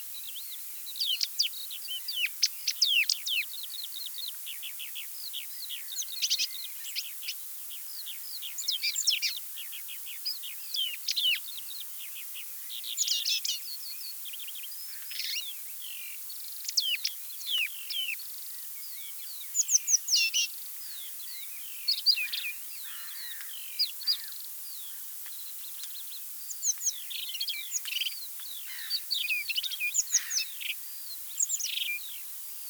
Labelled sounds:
Red-backed Shrike (Lanius collurio)